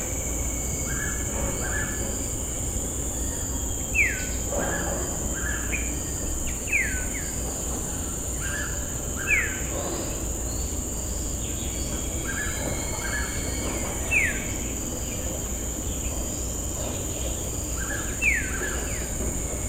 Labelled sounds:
Blue-winged Pitta (Pitta moluccensis)
- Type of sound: call